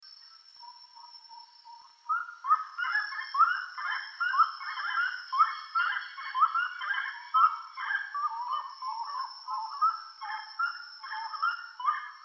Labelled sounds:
Grey-cowled Wood Rail (Aramides cajaneus)
- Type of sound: dawn song, duet
- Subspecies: cajaneus
- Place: Barba Azul Nature Reserve, Beni, Bolivia
- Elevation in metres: 150
- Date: 2021-11-18 05:12